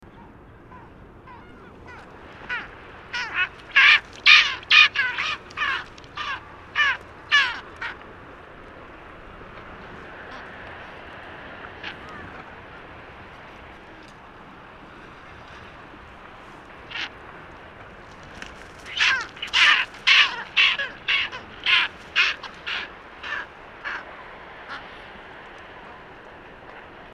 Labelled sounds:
Brown Skua (Stercorarius antarcticus)
- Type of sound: call
- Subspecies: lonnbergi
- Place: Brown Bluff, Antarctica
- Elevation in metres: 110
- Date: 2015-02-18 09:45